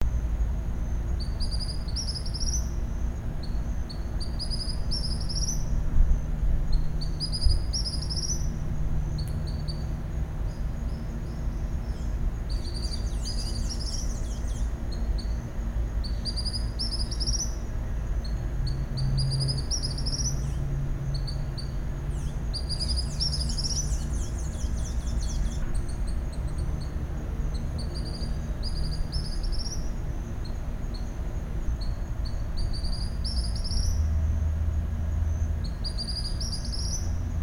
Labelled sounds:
Tropical Kingbird (Tyrannus melancholicus)
- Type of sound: song
- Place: Dreams Resort and Spa, Playa Bonita, Panama
- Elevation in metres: 20
- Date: 2017-03-15 05:54